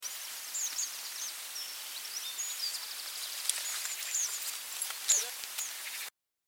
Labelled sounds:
Tree Pipit (Anthus trivialis)
- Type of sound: flight call
- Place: Wirral District (near West Kirby), Merseyside, England, United Kingdom
- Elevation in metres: 10
- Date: 2014-04-18 06:30
- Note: Migrant high over Red Rocks. High pass filter to remove wind and human voices